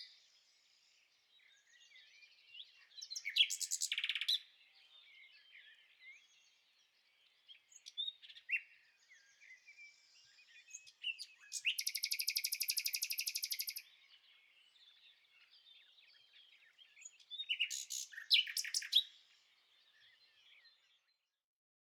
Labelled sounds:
Common Nightingale (Luscinia megarhynchos)
- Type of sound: song